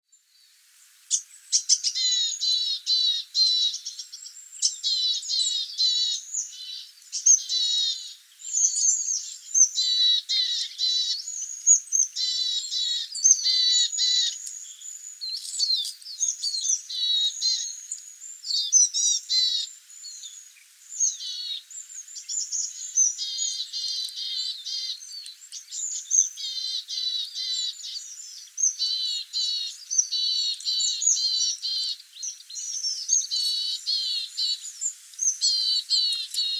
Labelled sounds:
Willow Tit (Poecile montanus)
- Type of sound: call
- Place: Saunja, Noarootsi Parish, Lääne maakond, Estonia
- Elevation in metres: 0
- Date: 2017-09-24 08:36